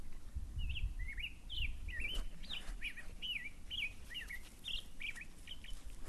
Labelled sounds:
Black-headed Grosbeak (Pheucticus melanocephalus)
- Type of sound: song
- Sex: male
- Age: adult
- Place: Dixon, Rio Arriba County, New Mexico, United States
- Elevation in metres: 1900
- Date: 2022-05-16 16:33
- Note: Male bird about 20 ft. away at the top of a juniper in a dry arroyo. Recorded with cell phone, clipped to the clearest portion of the song